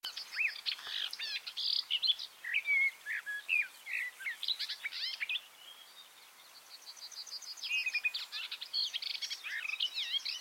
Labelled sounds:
Garden Warbler (Sylvia borin)
- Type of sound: song
- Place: Günzburg, Bavarian Swabia, Bavaria, Germany
- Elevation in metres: 440
- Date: 2013-07-19 18:30